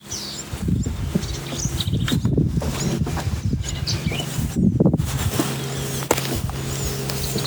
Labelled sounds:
Black-capped Vireo (Vireo atricapilla)
- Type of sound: song
- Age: adult
- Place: Kerr Wildlife Management Area, Kerr County, Texas, United States
- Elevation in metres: 650
- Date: 2023-05-08 9:26